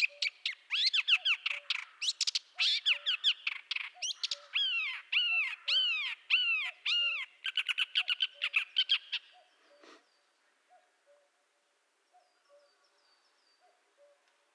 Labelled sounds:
Thick-billed Warbler (Arundinax aedon)
- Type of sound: song